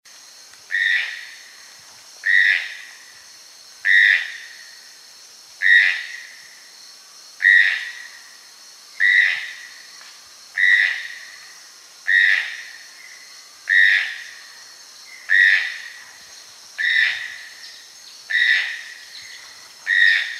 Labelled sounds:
Channel-billed Toucan (Ramphastos vitellinus)
- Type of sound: song,duet
- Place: Parque Nacional do Monte Pascoal, Porto Seguro, Bahia, Brazil
- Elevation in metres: 160
- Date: 2012-07-17 16:40
- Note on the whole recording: DCB 658-14